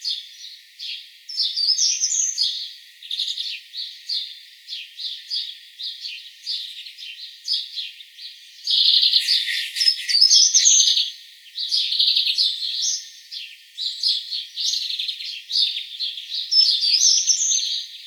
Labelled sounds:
Short-toed Treecreeper (Certhia brachydactyla)
- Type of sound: song